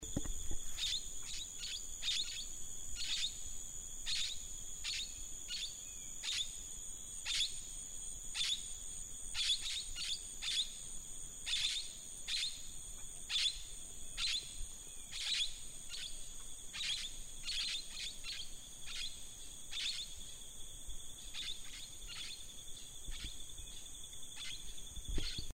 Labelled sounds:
Blue-headed Parrot (Pionus menstruus)
- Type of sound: call
- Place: Puerto Libertador, Córdoba, Colombia
- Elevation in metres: 90
- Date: 2016-11-30 16:10